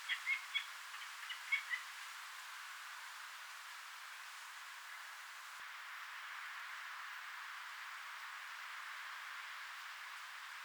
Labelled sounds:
Eurasian Jay (Garrulus glandarius)
- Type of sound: imitation, song
- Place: Orbetello, Provincia di Grosseto, Toscana, Italy
- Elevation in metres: 10
- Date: 2012-09-25 11:00